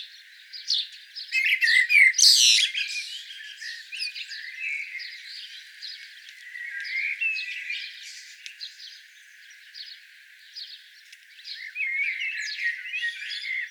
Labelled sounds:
Common Blackbird (Turdus merula)
- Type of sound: song